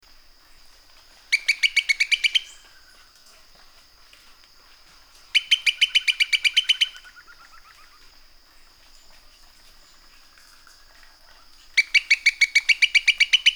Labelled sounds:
White-eyed Tody-Tyrant (Hemitriccus zosterops)
- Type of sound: call
- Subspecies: zosterops
- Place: Mitu, Vaupes, Colombia
- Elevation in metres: 190
- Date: 2011-06-09 07:20